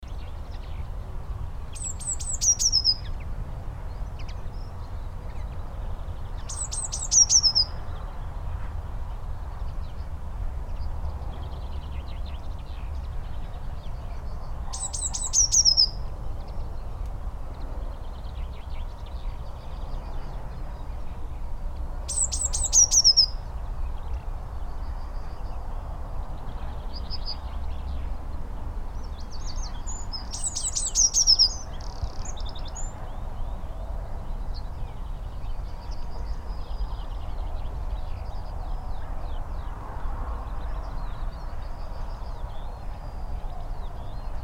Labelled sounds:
Eurasian Blue Tit (Cyanistes caeruleus)
- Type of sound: call
- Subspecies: obscurus
- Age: adult
- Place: Ryedale District, (near Helperthorpe), North Yorkshire, England, United Kingdom
- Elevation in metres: 80
- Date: 2020-03-17 07:08
- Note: Blue tit call ... Brady mics XLR in a SASS to Zoom H5 ... not filtered ... background noise ... taken from extended recording